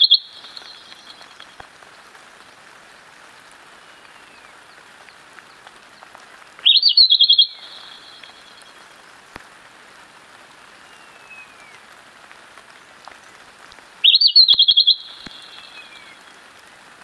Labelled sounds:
Mishmi Wren-Babbler (Spelaeornis badeigularis)
- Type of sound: song